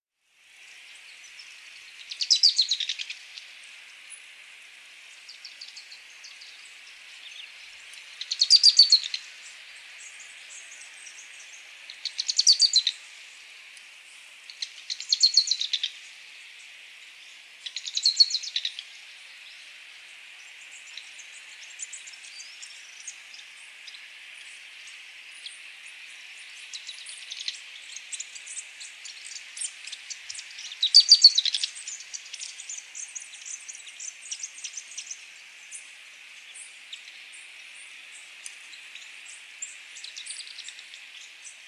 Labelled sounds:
Marcapata Spinetail (Cranioleuca marcapatae)
- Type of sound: song
- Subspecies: marcapatae
- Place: Abra Malaga area, Cuzco, Peru
- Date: 2009-08-01 09:00
- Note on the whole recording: ID certainty 100%. (Archiv. tape 547 side A track 127 seq. A)